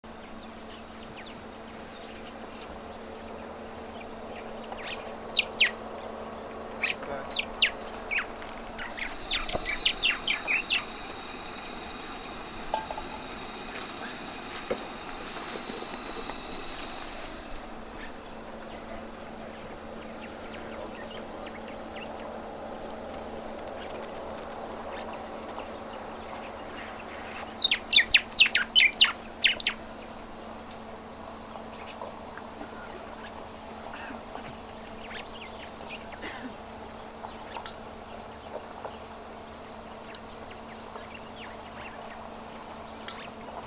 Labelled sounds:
White-browed Sparrow-Weaver (Plocepasser mahali)
- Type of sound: song
- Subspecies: mahali
- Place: Auob River Valley, Kgalagadi Transfrontier Park, Northern Cape Province, South Africa
- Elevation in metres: 950
- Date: 2017-10-17 05:30